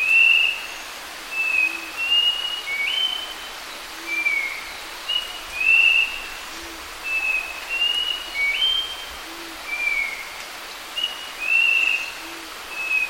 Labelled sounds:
Great Shortwing (Heinrichia calligyna)
- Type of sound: song